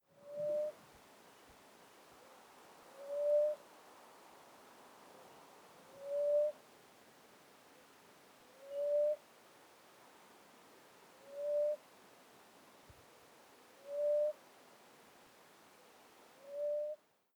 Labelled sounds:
Namaqua Dove (Oena capensis)
- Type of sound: call
- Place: Klerksdorp, Southern DC, North West, South Africa
- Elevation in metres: 1500
- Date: 2019-09-07 09:00
- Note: Calling from low fence